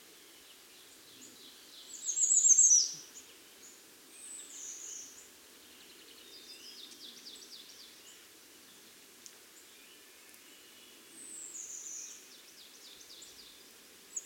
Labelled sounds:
American Redstart (Setophaga ruticilla)
- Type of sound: song